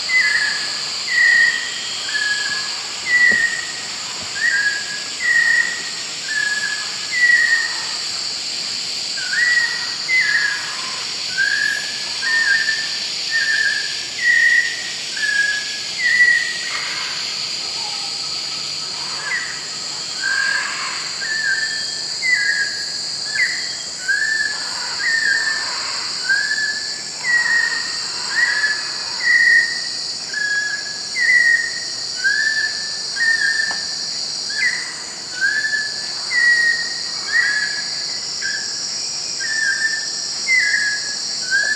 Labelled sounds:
White-necked Thrush (Turdus albicollis)
- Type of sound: song